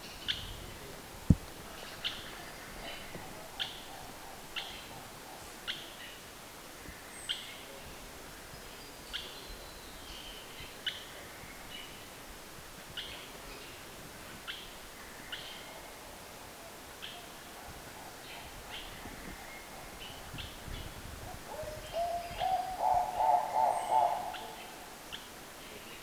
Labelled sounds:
Livingstone's Turaco (Tauraco livingstonii)
- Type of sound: song